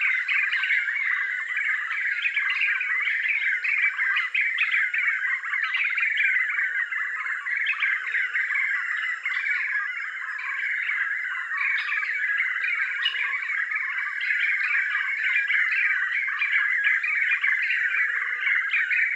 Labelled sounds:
Black-fronted Nunbird (Monasa nigrifrons)